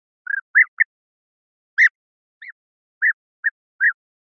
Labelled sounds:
European Bee-eater (Merops apiaster)
- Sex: male
- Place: sieradzki, województwo łódzkie, Poland
- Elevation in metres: 140
- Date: 2019-05-30 14:00